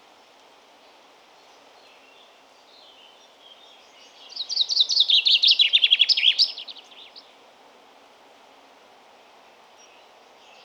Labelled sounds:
Common Chaffinch (Fringilla coelebs)
- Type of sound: song